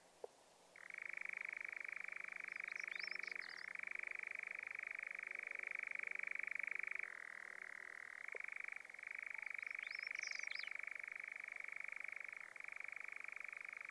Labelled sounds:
European Nightjar (Caprimulgus europaeus)
- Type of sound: song